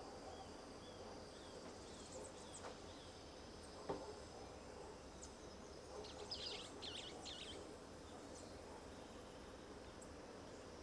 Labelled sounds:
Guayaquil Woodpecker (Campephilus gayaquilensis)